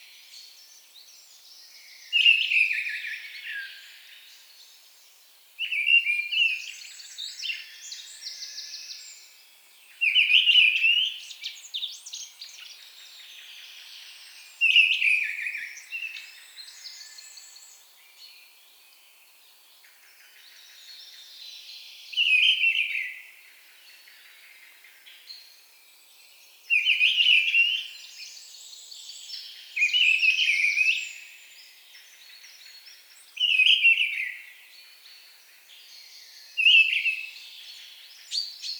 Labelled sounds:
Mistle Thrush (Turdus viscivorus)
- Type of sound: song